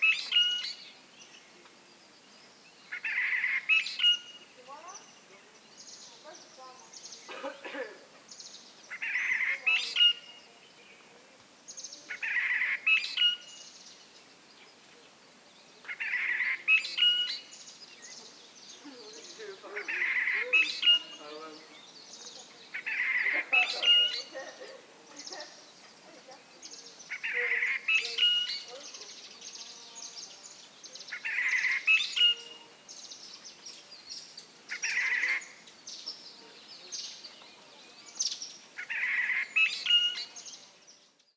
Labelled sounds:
Reunion Bulbul (Hypsipetes borbonicus)
- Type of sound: song